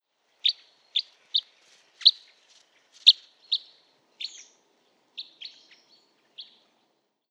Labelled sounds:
Red Crossbill (Loxia curvirostra)
- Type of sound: flight call
- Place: Bäcksjön, Umeå, Västerbottens län, Sweden
- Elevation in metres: 70
- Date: 2021-09-05 08:00